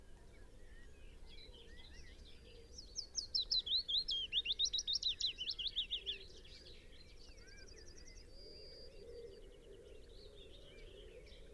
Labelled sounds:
Willow Warbler (Phylloscopus trochilus)
- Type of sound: song
- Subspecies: trochilus
- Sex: male
- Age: adult
- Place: Ryedale District, (near Helperthorpe), North Yorkshire, England, United Kingdom
- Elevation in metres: 90
- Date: 2019-06-07 06:37